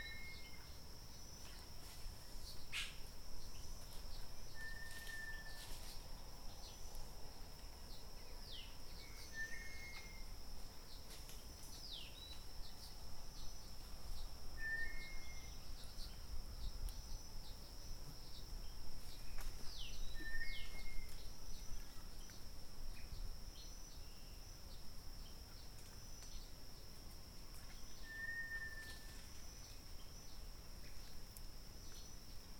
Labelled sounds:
Sunbittern (Eurypyga helias)
- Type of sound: song